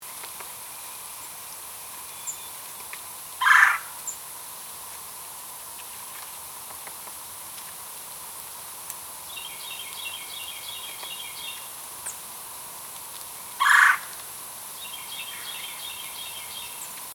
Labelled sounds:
Red-bellied Woodpecker (Melanerpes carolinus)
- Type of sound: call
- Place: 10043 Sayersbrook Road, Washington County, Missouri, United States
- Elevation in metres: 280
- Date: 2021-02-03 11:30